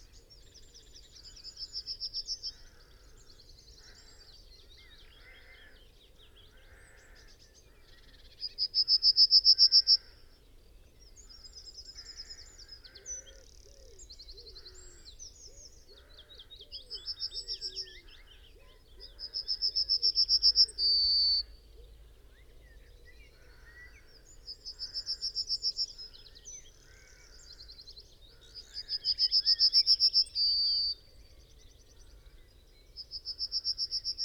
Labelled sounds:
Yellowhammer (Emberiza citrinella)
- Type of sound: song